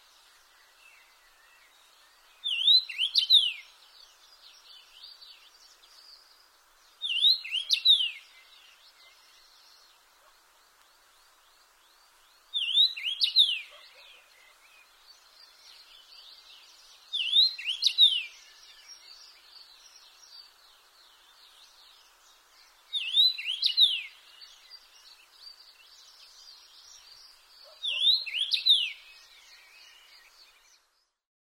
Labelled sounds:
Common Rosefinch (Carpodacus erythrinus)
- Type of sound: song